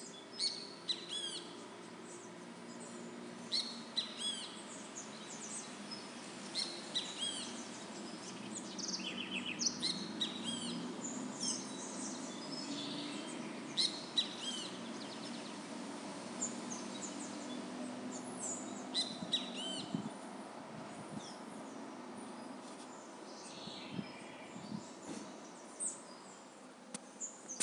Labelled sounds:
Great Kiskadee (Pitangus sulphuratus)
- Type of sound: song